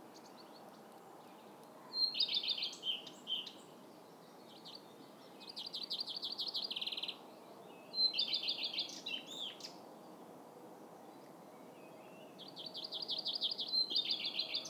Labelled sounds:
Common Redstart (Phoenicurus phoenicurus)
- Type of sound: song